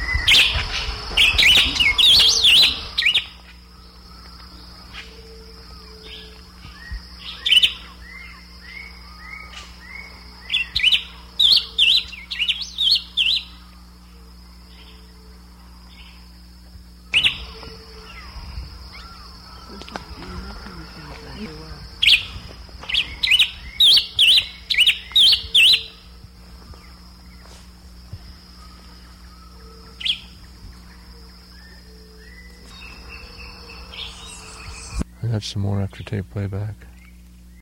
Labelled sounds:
Fawn-breasted Wren (Cantorchilus guarayanus)